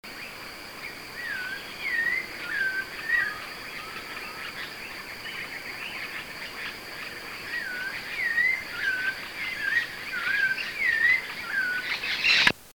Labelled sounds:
Unicolored Thrush (Turdus haplochrous)
- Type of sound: song
- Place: varzea at Loma Suárez (Trinidad), Bolivia
- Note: in gallery forest; syntopic with Hauxwell's Thrush, which was taped at nearly the same spot